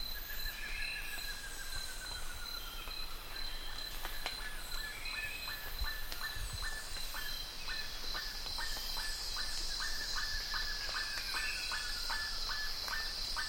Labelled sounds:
Cauca Guan (Penelope perspicax)
- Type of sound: alarm call
- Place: Parque Regional Barbas-Bremen, Filandia, Quindio, Colombia
- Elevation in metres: 1800
- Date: 2007-11-03 05:47
- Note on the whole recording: Ref: Tape OHM000A19:15. One bird calling in Cecropia canopy in mature forest, near to Bremen campament. Low Montane Forest. Distance to Mic: 25m. Not filtering. Natural vocalization